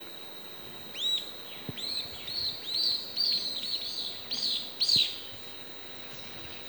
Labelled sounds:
White-collared Swift (Streptoprocne zonaris)
- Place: Abra de Maruncunca, Puno, Peru
- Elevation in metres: 2100
- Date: 2021-10-09 10:28